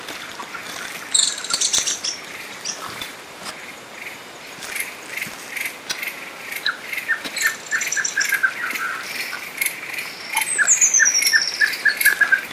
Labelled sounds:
Minas Gerais Tyrannulet (Phylloscartes roquettei)
- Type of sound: song
- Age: adult
- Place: Botumirim, Minas Gerais, Brazil
- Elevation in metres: 950
- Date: 2020-01-13 8:22